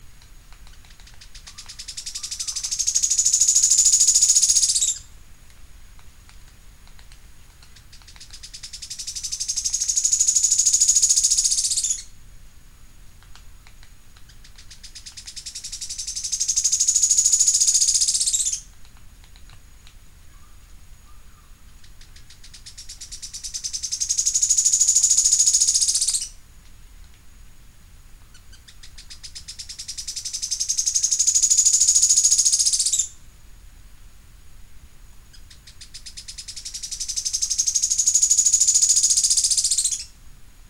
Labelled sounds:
Sharp-tailed Streamcreeper (Lochmias nematura)
- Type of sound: song
- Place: Serra da Graciosa, Paraná, Brazil
- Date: 2004-08-11 08:30
- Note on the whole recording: ID certainty 100%. (Archiv. tape 335 side A track 19 seq. B)